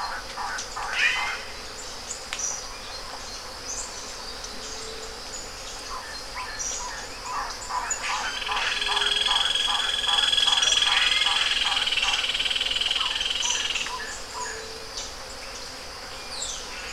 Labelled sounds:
Grey-crowned Woodpecker (Colaptes auricularis)
- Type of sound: call